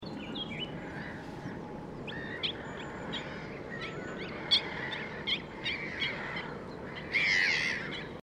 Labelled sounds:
Great Crested Grebe (Podiceps cristatus)
- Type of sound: call
- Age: juvenile
- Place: Great Britain (near London), Greater London, England, United Kingdom
- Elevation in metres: 10
- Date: 2019-07-10 12:30